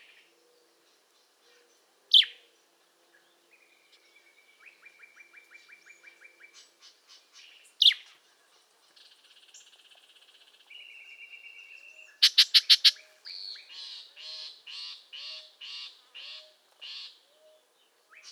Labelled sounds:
Yellow-breasted Chat (Icteria virens)
- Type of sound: song